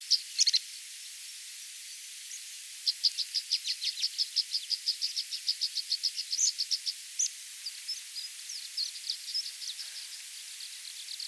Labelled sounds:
Water Pipit (Anthus spinoletta)
- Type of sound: call, song
- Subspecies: coutellii
- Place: Mtskheta-Mtianeti, Georgia
- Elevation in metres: 2600
- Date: 2019-06-03 08:00